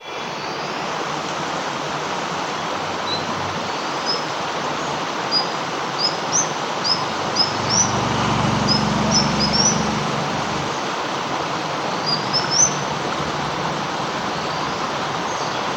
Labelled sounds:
Large-billed Leaf Warbler (Phylloscopus magnirostris)
- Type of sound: call
- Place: Alagarmalai R.F., Madurai, Tamil Nadu, India
- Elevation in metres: 360
- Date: 2021-11-14 16:30